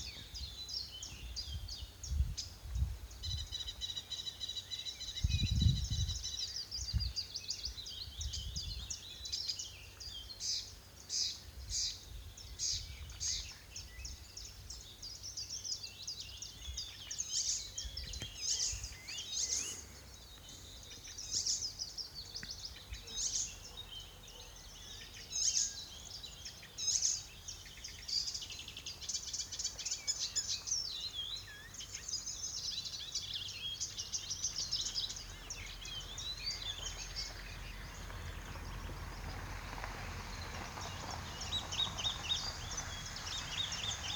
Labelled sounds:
Icterine Warbler (Hippolais icterina)
- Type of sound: song